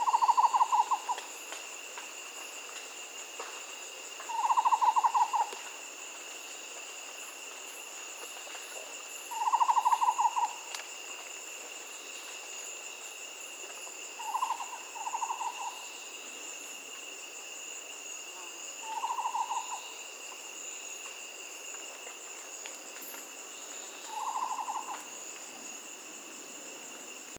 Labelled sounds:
Thrush-like Antpitta (Myrmothera campanisona)
- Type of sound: call